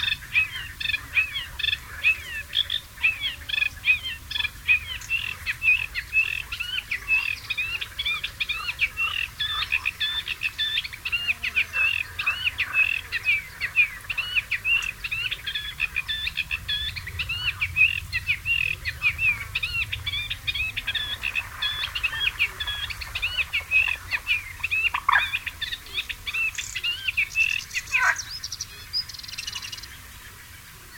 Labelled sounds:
Eurasian Reed Warbler (Acrocephalus scirpaceus)
- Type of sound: song